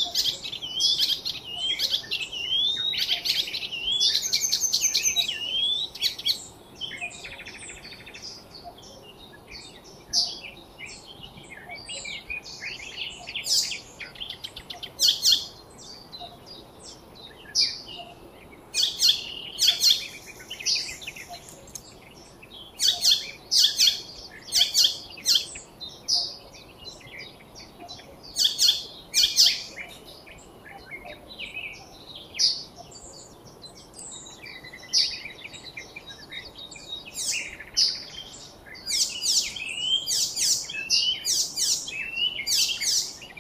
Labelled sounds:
Icterine Warbler (Hippolais icterina)
- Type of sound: song